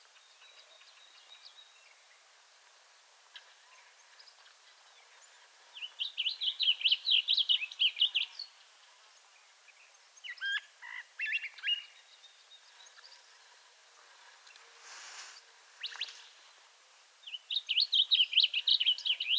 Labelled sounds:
Curve-billed Thrasher (Toxostoma curvirostre)